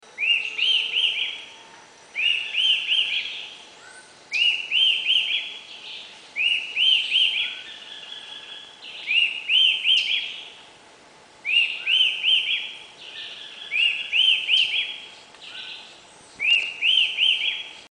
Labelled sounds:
Rufous-tailed Attila (Attila phoenicurus)
- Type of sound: song
- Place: RPPN Chácara Edith, Brusque, Santa Catarina, Brazil
- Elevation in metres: 30
- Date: 2010-12-19